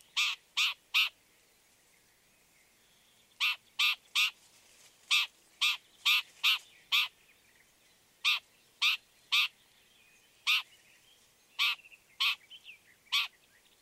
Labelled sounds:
Red-backed Shrike (Lanius collurio)